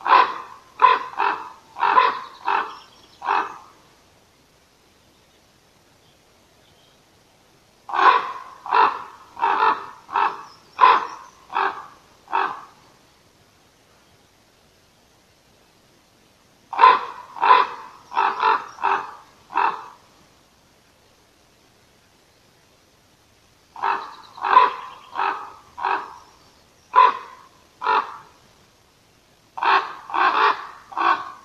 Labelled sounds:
Northern Raven (Corvus corax)
- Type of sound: call